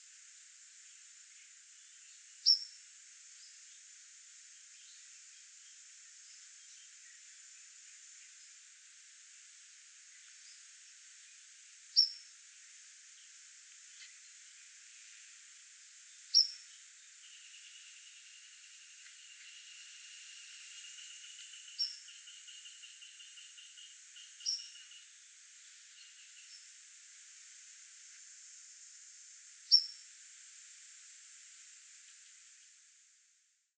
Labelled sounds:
Sharpe's Starling (Poeoptera sharpii)
- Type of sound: call